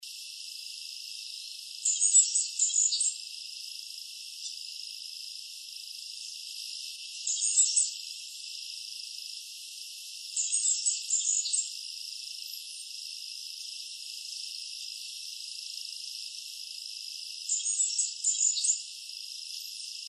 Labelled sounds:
Sooty Grassquit (Asemospiza fuliginosa)
- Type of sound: song
- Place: Mata da Boa Vista, Us. Cachoeira do Meirim, Maceió, Alagoas., Brazil
- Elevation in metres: 40
- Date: 2008-06-08 07:30